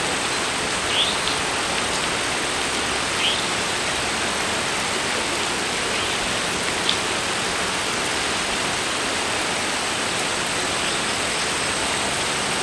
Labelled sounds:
Savanna Nightjar (Caprimulgus affinis)